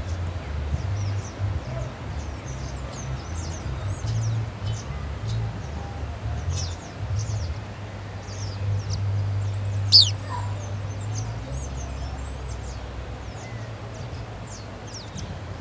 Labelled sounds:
Coopmans's Elaenia (Elaenia brachyptera)
- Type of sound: call